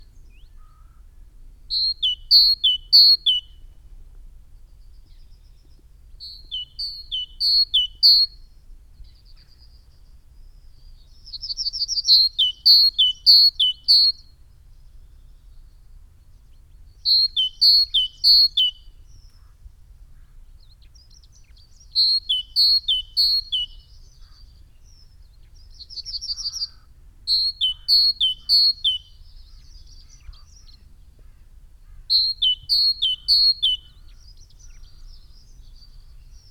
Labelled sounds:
Great Tit (Parus major)
- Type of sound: call
- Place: Ryedale District (near West Lutton), North Yorkshire, England, United Kingdom
- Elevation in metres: 100
- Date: 2011-04-03 08:02